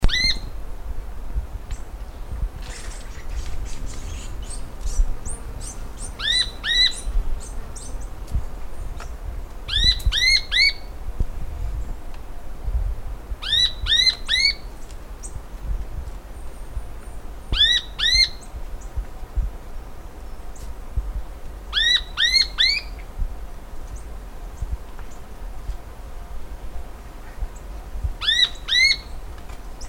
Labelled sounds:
Rufous Spinetail (Synallaxis unirufa)
- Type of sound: song
- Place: Reserva Natural Mesenia - Paramillo, Colombia
- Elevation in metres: 2300
- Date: 2012-02-12 07:44